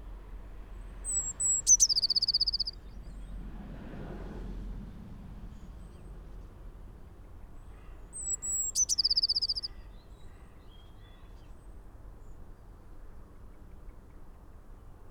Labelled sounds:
Eurasian Blue Tit (Cyanistes caeruleus)